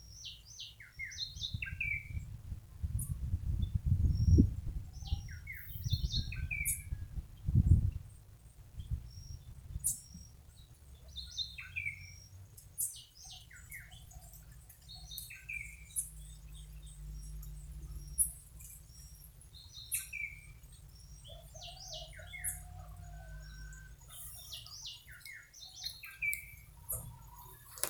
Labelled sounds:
Long-billed Wren (Cantorchilus longirostris)
- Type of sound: song
- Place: Cananéia, Cananéia, São Paulo, Brazil
- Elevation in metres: 10
- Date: 2020-07-22 12:17